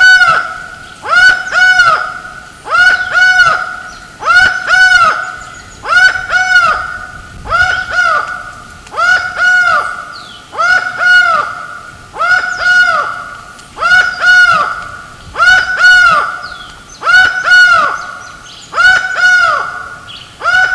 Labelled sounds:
Laughing Falcon (Herpetotheres cachinnans)
- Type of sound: song